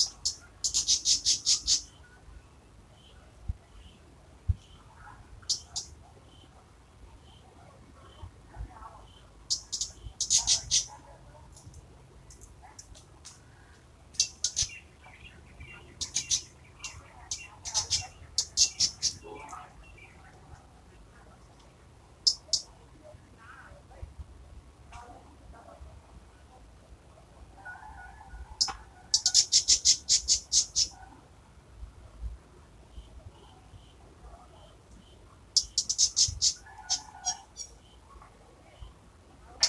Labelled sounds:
Tickell's Blue Flycatcher (Cyornis tickelliae)
- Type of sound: call